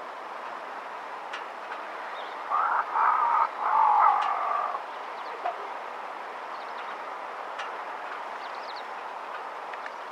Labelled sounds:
Cape Crow (Corvus capensis)
- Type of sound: call